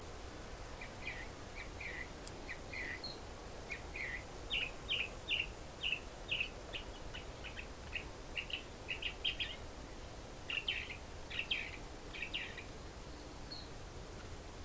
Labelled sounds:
California Thrasher (Toxostoma redivivum)
- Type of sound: song
- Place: United States Big Santa Anita Canyon, San Gabriel Mountains, Los Angeles County, California, United States
- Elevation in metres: 980
- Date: 2013-02-24 11:04